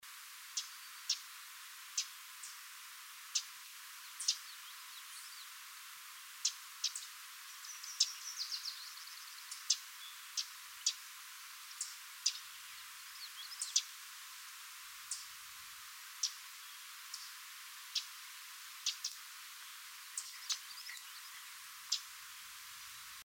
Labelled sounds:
Common Yellowthroat (Geothlypis trichas)
- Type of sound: call
- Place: Riethmiller Road Grassland, Waterloo Township, Jackson, County, MI, United States
- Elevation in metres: 280
- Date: 2016-06-13 13:00
- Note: Two birds calling in contact with each other